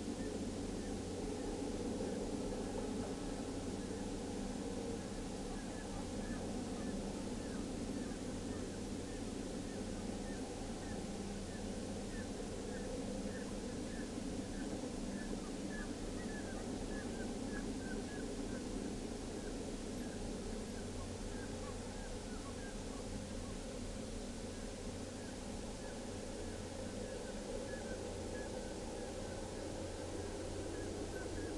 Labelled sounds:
Common Scoter (Melanitta nigra)
- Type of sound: nocturnal flight call